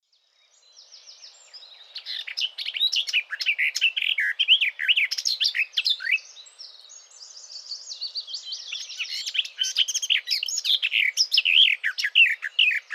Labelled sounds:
Garden Warbler (Sylvia borin)
- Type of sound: song
- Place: Ruurlo, Berkelland, Gelderland, Netherlands
- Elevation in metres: 20
- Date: 2016-05-08 08:00